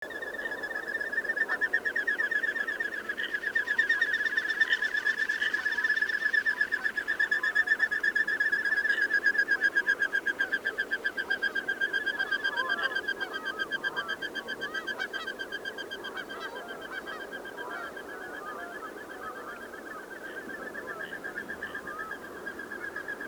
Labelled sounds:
Common Goldeneye (Bucephala clangula)
- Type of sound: call, wing noise and calls
- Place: Vernon Marsh, Waukesha County, Wisconsin, United States
- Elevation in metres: 237
- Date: 2010-02-21 09:00